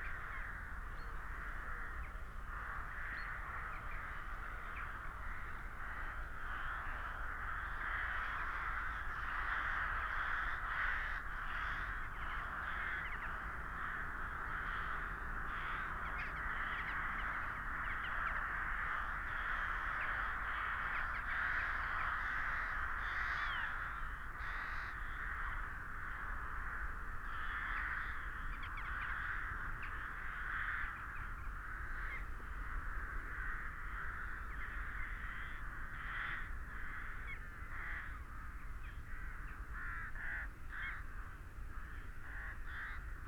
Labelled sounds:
Rook (Corvus frugilegus)